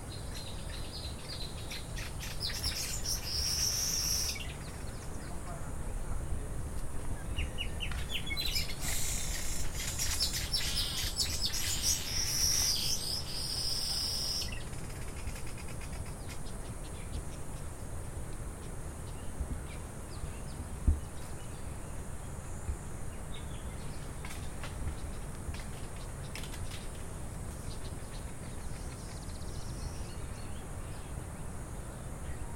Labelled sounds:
Village Weaver (Ploceus cucullatus)
- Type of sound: song